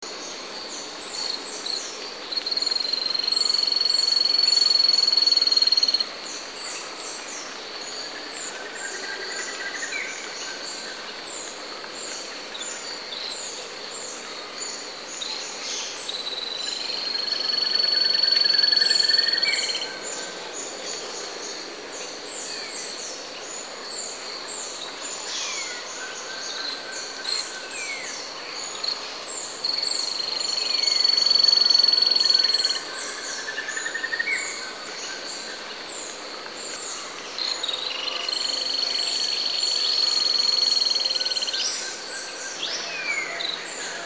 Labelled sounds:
Rufous-necked Puffbird (Malacoptila rufa)
- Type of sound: song
- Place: Serra dos Carajás, PA, Brazil
- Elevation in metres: 740
- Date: 2009-02-06